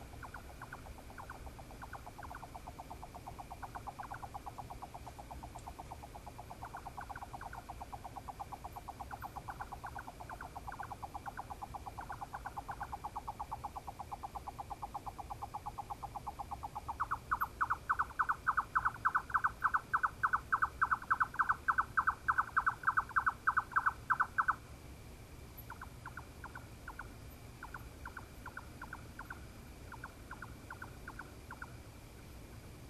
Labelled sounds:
Red-necked Nightjar (Caprimulgus ruficollis)